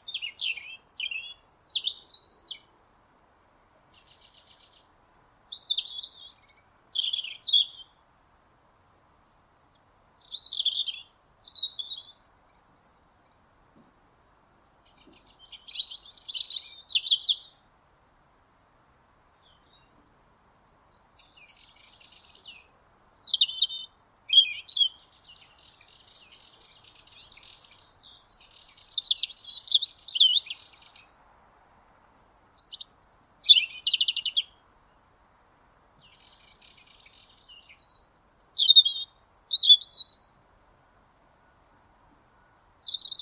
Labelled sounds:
European Robin (Erithacus rubecula)
- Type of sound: song